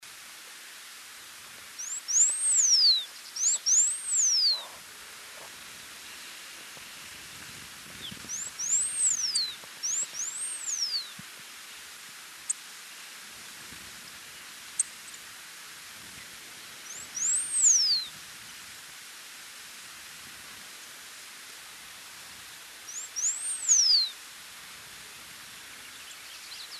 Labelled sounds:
Blue Finch (Porphyrospiza caerulescens)
- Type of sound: call, song
- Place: Parque Nacional da Serra da Canastra, São Roque de Minas, Minas Gerais, Brazil
- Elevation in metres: 1400
- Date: 2002-09-29 6:30
- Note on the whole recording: DCB 422-5, natural and after play-back